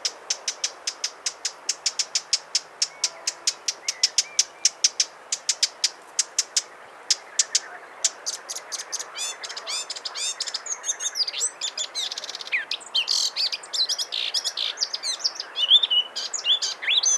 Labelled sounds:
Eurasian Blackcap (Sylvia atricapilla)